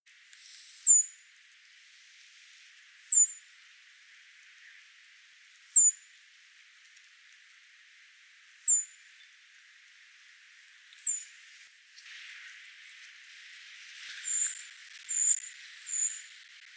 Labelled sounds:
Eurasian Treecreeper (Certhia familiaris)
- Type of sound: call
- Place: Castricum, Castricum, Noord-Holland, Netherlands
- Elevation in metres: 0
- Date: 2016-01-10 12:53